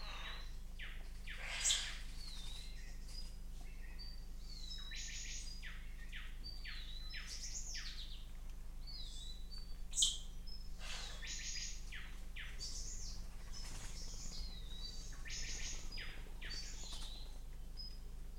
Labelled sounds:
Lesser Melampitta (Melampitta lugubris)
- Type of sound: call